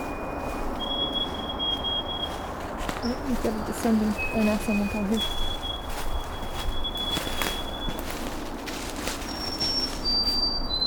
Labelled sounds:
White-throated Sparrow (Zonotrichia albicollis)
- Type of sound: song